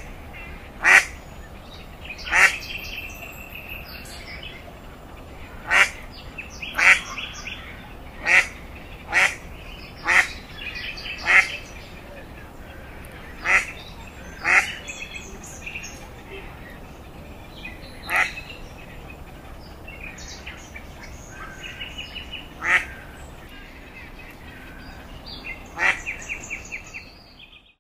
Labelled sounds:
Mallard (Anas platyrhynchos)
- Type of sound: call